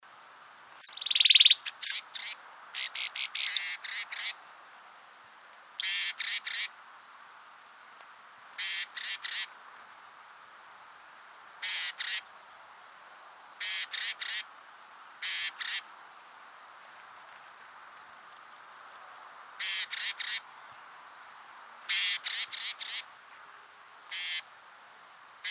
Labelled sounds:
Grey-backed Cisticola (Cisticola subruficapilla)
- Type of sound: call
- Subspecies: subruficapilla
- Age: adult
- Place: Theewaterskloof Local Municipality, Overberg District Municipality, Western Cape, South Africa
- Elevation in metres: 550
- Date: 2019-10-19 07:30